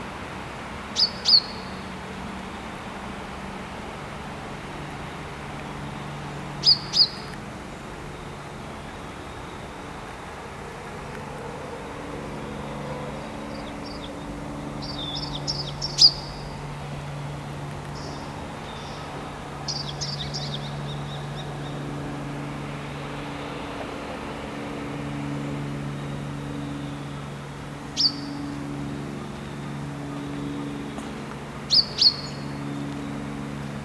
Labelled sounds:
Common Chaffinch (Fringilla coelebs)
- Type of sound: call
- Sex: male
- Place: Cape Town, Cape Town, Western Cape, South Africa
- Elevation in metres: 280
- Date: 2015-07-03 14:00
- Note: Chirping calls of a male from within a pine plantation